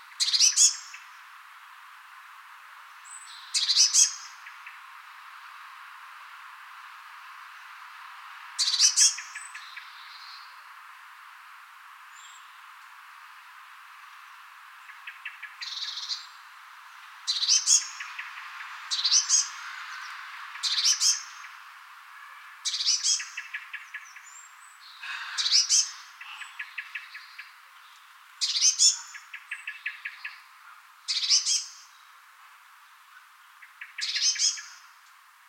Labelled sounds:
Eurasian Blue Tit (Cyanistes caeruleus)
- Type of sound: call